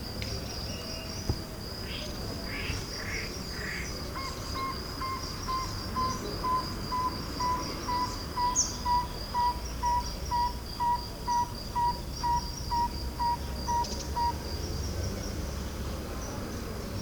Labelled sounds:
Vieillot's Barbet (Lybius vieilloti)
- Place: University Campus, Maiduguri, Borno, Nigeria
- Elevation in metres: 340
- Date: 2020-10-27 08:30